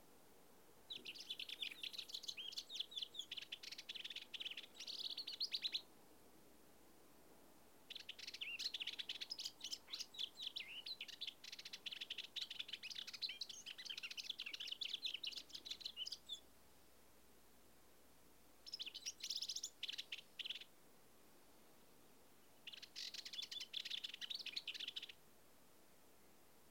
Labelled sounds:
Rüppell's Warbler (Curruca ruppeli)
- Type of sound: song
- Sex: male
- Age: adult
- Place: Delphi, Greece
- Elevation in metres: 550
- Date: 2022-05-10 05:30